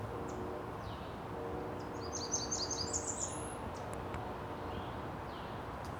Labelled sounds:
Blackburnian Warbler (Setophaga fusca)
- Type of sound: call, song
- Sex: male
- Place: 10 (near Shreveport), Bossier Parish, Louisiana, United States
- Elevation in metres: 50
- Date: 2013-05-05 09:30
- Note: Spring migrant. Asy Male foraging high (~50') in wild pecan near central opening. Vireo sp in background- possibly Philadelphia. Dense, mature riparian. Point identified as within Bossier Parish?